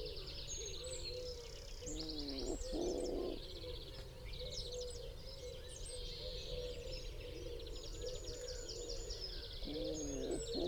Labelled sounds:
Common Wood Pigeon (Columba palumbus)
- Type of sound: call